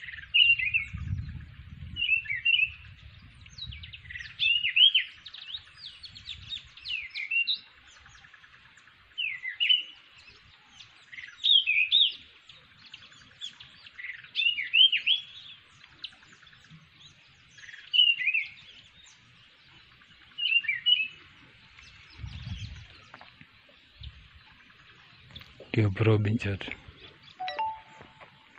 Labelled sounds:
Cape Robin-Chat (Cossypha caffra)
- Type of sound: song